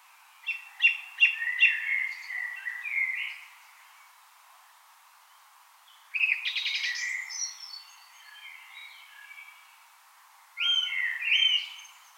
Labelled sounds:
Song Thrush (Turdus philomelos)
- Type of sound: song